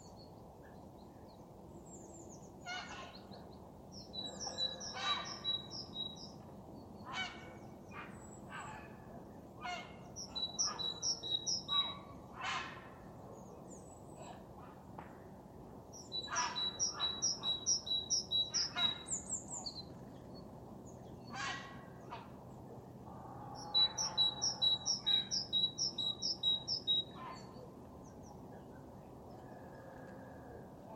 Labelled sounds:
Great Tit (Parus major)
- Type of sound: song